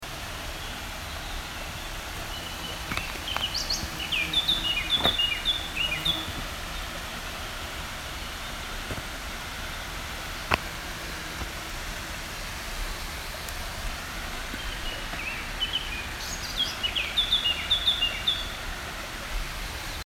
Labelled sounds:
Eurasian Blackcap (Sylvia atricapilla)
- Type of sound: call
- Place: Nová Pec, Prachatice, Jihočeský kraj, Czech Republic
- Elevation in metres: 800
- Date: 2019-06-27 08:30
- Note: Short repetitive call at 0:4 and 0:15